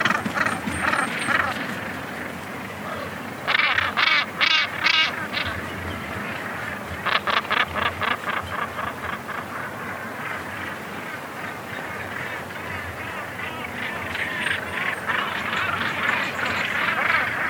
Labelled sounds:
Northern Gannet (Morus bassanus)
- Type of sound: call